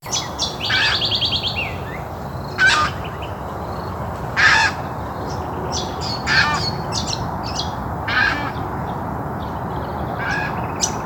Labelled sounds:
Australian White Ibis (Threskiornis molucca)
- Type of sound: alarm call
- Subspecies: molucca
- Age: adult
- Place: Nudgee Beach, Brisbane City, Queensland, Australia
- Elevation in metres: 0
- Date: 2020-06-24 11:10